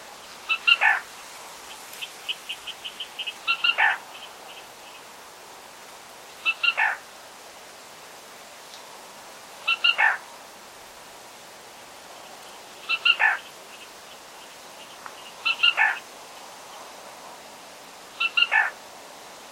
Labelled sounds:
Black Rail (Laterallus jamaicensis)
- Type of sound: song